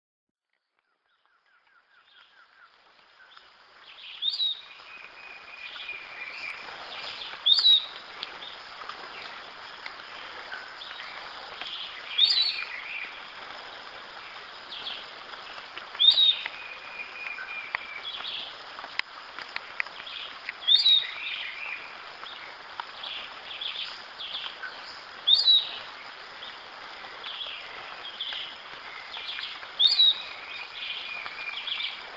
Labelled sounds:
Piratic Flycatcher (Legatus leucophaius)
- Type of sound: song
- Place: APA Capivari Monos, São Paulo, SP, Brazil
- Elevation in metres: 700
- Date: 2009-10-01 08:00